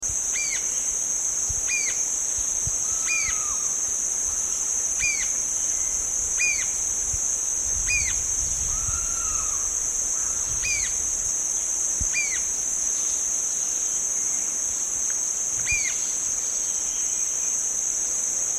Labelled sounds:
Green-tailed Jacamar (Galbula galbula)
- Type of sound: call
- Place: Moura Wetlands, Guyana
- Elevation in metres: 90
- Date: 2008-08-02 8:00